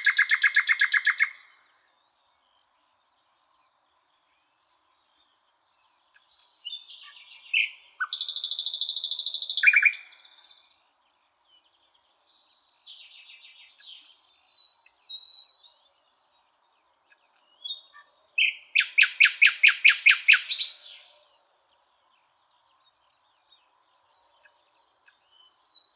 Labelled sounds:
Common Nightingale (Luscinia megarhynchos)
- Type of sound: song